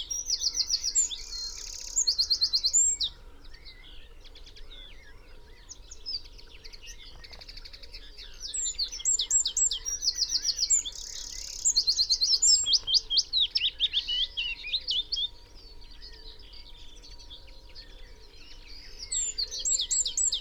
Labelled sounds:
Eurasian Wren (Troglodytes troglodytes)
- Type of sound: song